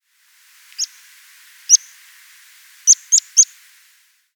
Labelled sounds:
Meadow Pipit (Anthus pratensis)
- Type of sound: call, flight call
- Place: Verdalsora, Verdal, Nord-Trøndelag, Norway
- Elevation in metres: 0
- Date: 2015-09-09 06:00